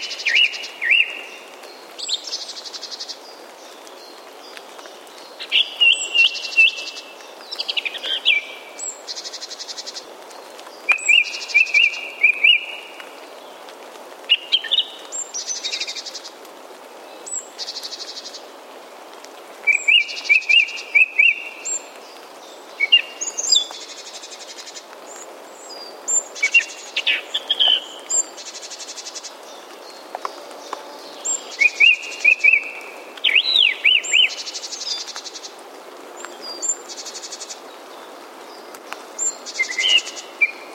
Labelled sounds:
Song Thrush (Turdus philomelos)
- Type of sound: song